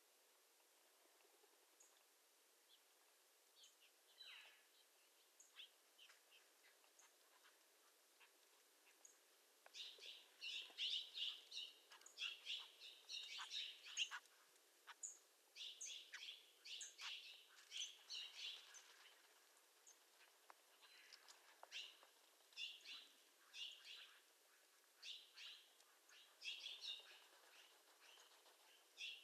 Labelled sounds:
Mexican Jay (Aphelocoma wollweberi)
- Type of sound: call